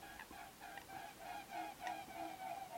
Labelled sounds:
Mute Swan (Cygnus olor)
- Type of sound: wingbeats
- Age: adult
- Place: Réserve Nationale de Chasse et de Faune Sauvage du Lac du Der-Chantecoq (near Giffaumont-Champaubert), Marne, Champagne-Ardenne, France
- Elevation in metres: 130
- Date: 2020-01-26 12:30